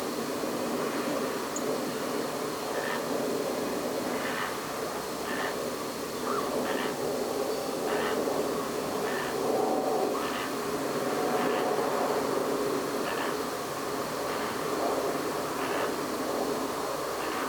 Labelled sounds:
Greater Flamingo (Phoenicopterus roseus)
- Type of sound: nocturnal flight call
- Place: Premià de Mar, Spain
- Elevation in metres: 0
- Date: 2021-10-11 01:30